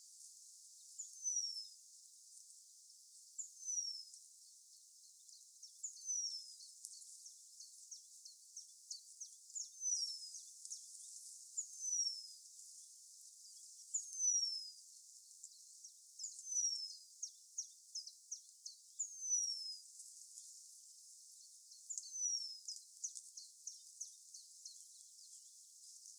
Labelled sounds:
Eurasian Penduline Tit (Remiz pendulinus)